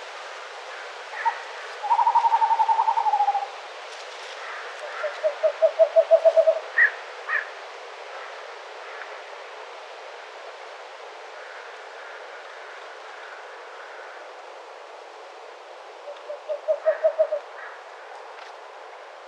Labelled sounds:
Western Screech Owl (Megascops kennicottii)
- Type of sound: call